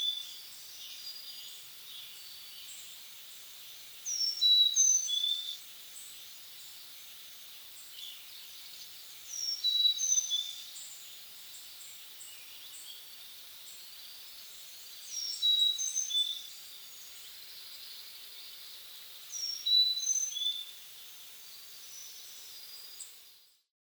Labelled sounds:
Carolina Chickadee (Poecile carolinensis)
- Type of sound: song